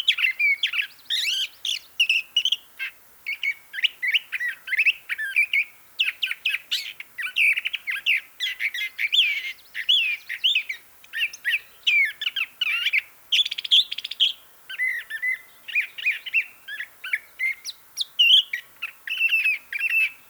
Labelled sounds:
Curve-billed Thrasher (Toxostoma curvirostre)
- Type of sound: song